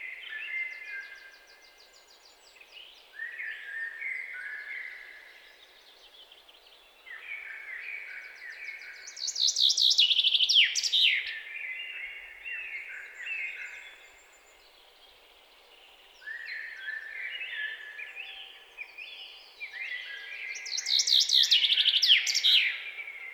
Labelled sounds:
Common Chaffinch (Fringilla coelebs)
- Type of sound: song